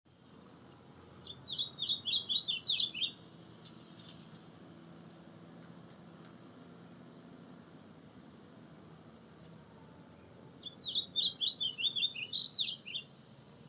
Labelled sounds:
Southern Yellowthroat (Geothlypis velata)
- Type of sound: song
- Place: Ilha Barnabé, Santos, São Paulo State, Brazil
- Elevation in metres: 10
- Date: 2019-04-07 07:00